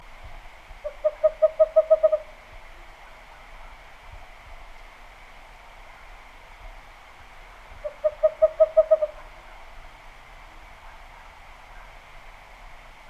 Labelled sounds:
Western Screech Owl (Megascops kennicottii)
- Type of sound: song
- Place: Julian area, CA, United States
- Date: 2007-02-20 19:50
- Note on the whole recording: ID certainty 100%. (Archiv. tape 501 side A track 57 seq. A)